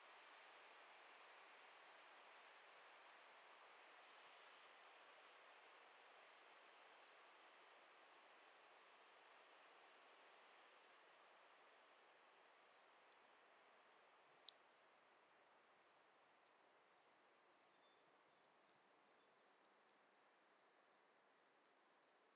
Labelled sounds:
Hazel Grouse (Tetrastes bonasia)
- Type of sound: song